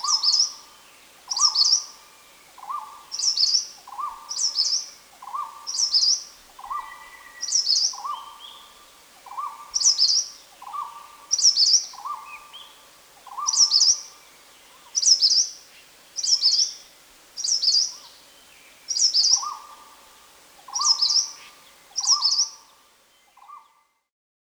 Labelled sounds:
Kloss's Leaf Warbler (Phylloscopus ogilviegranti)
- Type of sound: song